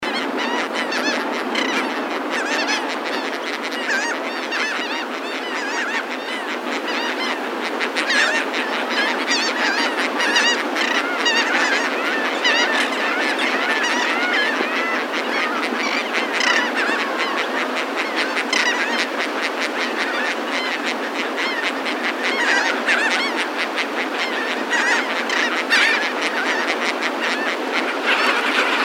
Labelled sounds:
Royal Tern (Thalasseus maximus)
- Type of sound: copulating vocalization
- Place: East Jetty, Cameron Par., LA, United States
- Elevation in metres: 1
- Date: 2011-05-05 12:30
- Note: Short 'kek' notes being given by pair (female mostly?) as they copulated amid large roosting mass of terns and gulls on beach